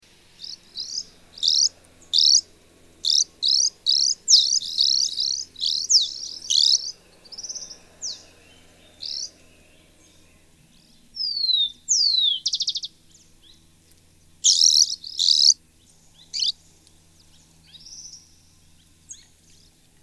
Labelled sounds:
Pale-footed Swallow (Orochelidon flavipes)
- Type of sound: call
- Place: Bosque Shollet, Villa Rica-Oxapampa Road, Pasco, Peru
- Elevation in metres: 2200
- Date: 2011-09-29 14:00
- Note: natural vocalization; calls from a few of a group of 15 or so birds near a nesting colony